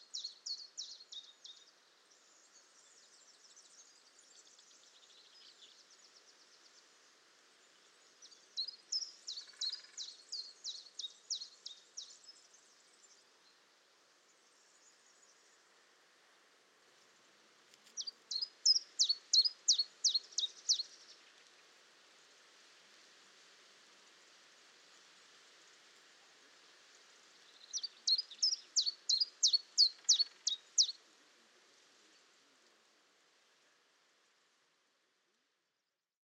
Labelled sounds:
Common Chiffchaff (Phylloscopus collybita)
- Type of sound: song